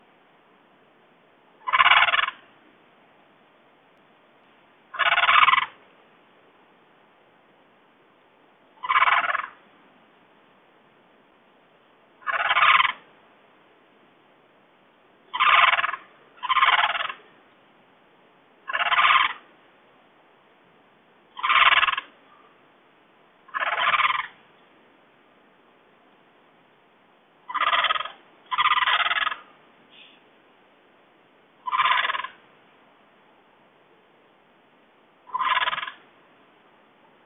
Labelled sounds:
Blue Crane (Grus paradisea)
- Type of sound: call
- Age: adult, juvenile
- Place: Thembisile Hani Local Municipality (near Venera), Nkangala, Mpumalanga, South Africa
- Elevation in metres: 1300
- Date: 2021-03-10 10:05
- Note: Adult with two youngsters